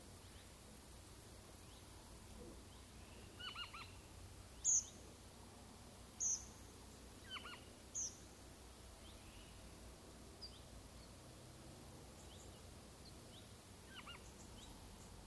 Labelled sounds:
Eurasian Golden Oriole (Oriolus oriolus)
- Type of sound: call
- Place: Neretas pagasts, Nereta Municipality, Latvia
- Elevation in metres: 100
- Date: 2019-08-12 08:52